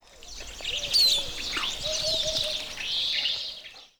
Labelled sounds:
Eurasian Siskin (Spinus spinus)
- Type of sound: flight call
- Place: Mazzouna, Sidi Bou Zid, Tunisia
- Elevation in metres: 120
- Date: 2016-02-12 07:10